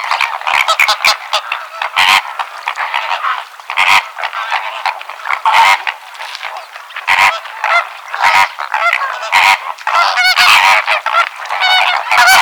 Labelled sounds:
Greater Flamingo (Phoenicopterus roseus)